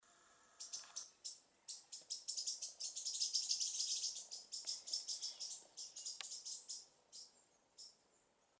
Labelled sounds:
Black-crested Warbler (Myiothlypis nigrocristata)
- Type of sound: call
- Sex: female, male
- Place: Tota, Boyacá, Colombia
- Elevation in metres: 3015
- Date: 2015-02-20 08:30